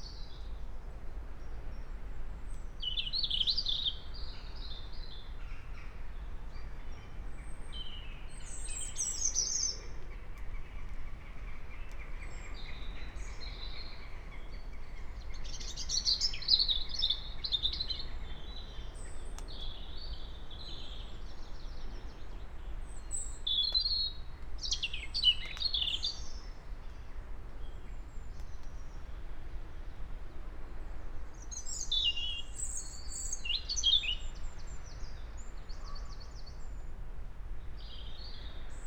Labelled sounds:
European Robin (Erithacus rubecula)
- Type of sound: song